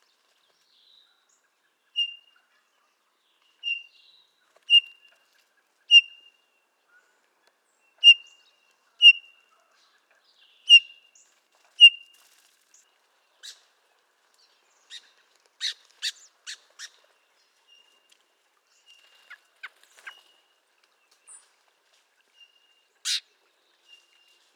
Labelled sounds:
Townsend's Solitaire (Myadestes townsendi)